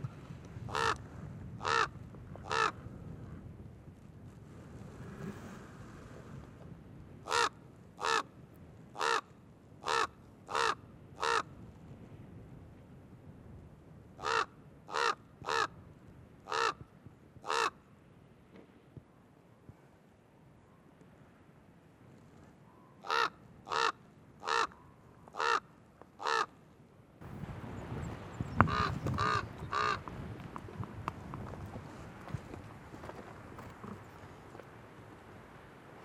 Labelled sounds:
Northern Raven (Corvus corax)
- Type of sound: call